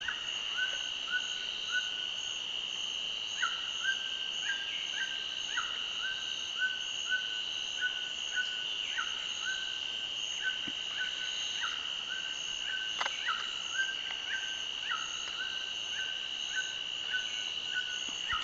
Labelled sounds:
White-throated Toucan (Ramphastos tucanus)
- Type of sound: song
- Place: Puerto Ajacucho, Venezuela
- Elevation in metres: 160
- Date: 2011-03-24 07:30